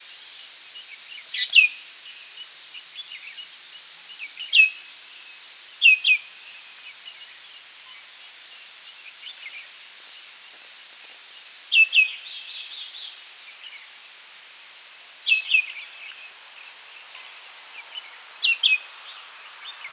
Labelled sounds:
Sooty-headed Bulbul (Pycnonotus aurigaster)
- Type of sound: song
- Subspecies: resurrectus
- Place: 象州古象温泉度假村(Hotspring Resort in Siongzou), Laibin, Guangxi, China
- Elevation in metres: 110
- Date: 2022-07-26 09:25